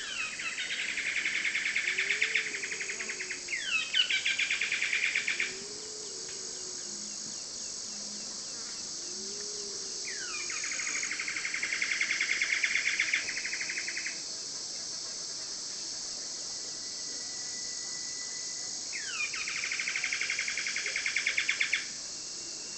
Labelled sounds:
Common Paradise Kingfisher (Tanysiptera galatea)